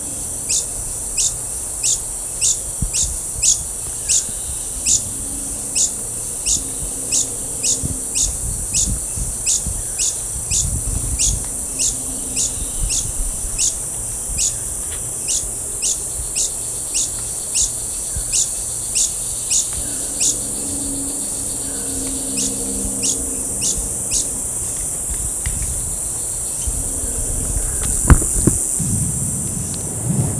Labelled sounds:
Long-billed Hermit (Phaethornis longirostris)
- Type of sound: song